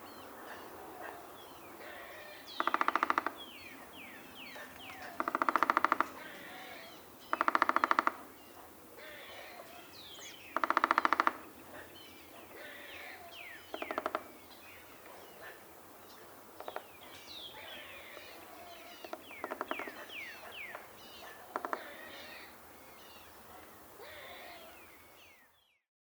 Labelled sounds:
Downy Woodpecker (Dryobates pubescens)